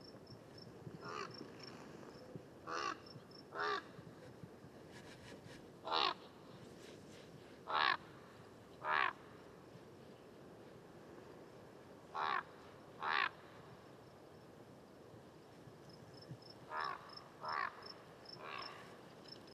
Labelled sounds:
Northern Raven (Corvus corax)
- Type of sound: call